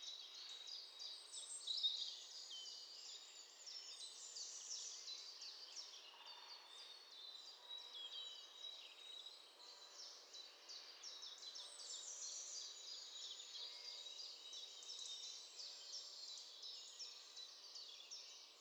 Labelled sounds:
European Green Woodpecker (Picus viridis)